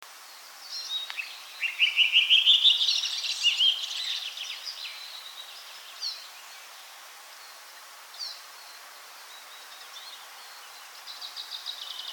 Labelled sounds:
Redwing (Turdus iliacus)
- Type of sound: song
- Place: Enonkoski kirkonkylä, Southern Savonia, Finland
- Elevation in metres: 80
- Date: 2014-06-04 19:04